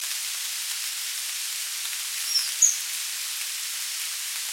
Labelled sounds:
Ruddy-tailed Flycatcher (Terenotriccus erythrurus)
- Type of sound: song
- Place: Kourou, piste de la Montagne Plomb, French Guiana
- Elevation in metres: 10
- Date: 2019-04-30 10:30